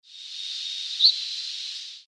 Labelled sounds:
Crested Black Tyrant (Knipolegus lophotes)
- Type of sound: song
- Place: Serrania de los Caracoles, Maldonado, Uruguay
- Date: 2003-08-18